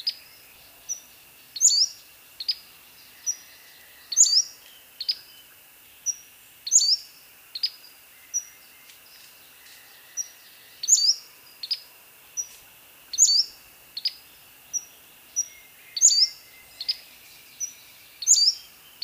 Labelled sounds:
Pacific-slope Flycatcher (Empidonax difficilis)
- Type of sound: dawn song